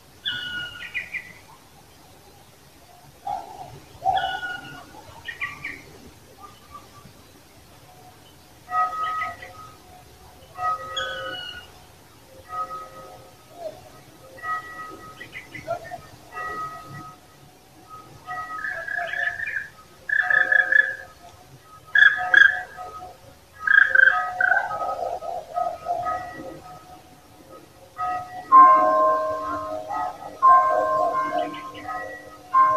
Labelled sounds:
Black Woodpecker (Dryocopus martius)